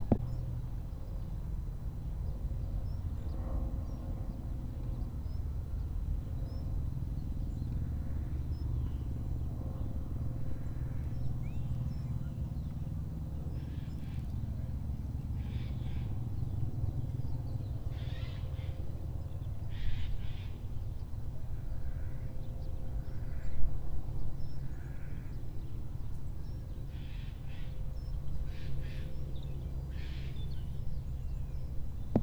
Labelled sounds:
Eurasian Jay (Garrulus glandarius)
- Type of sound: call
- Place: Quinta do Palácio do Infante, Portugal
- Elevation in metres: 40
- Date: 2022-10-04 12:12